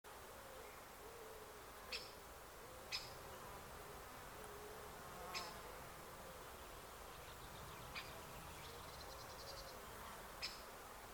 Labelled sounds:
Great Spotted Woodpecker (Dendrocopos major)
- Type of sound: call
- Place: santa maría de trasierra, río guadiato, córdoba, andalucía, Spain
- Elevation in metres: 320
- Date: 2017-06-08
- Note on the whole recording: Grabado en bosque mediterráneo umbrío con mezcla de pinos y quercíneas cerca de un gran cortado rocoso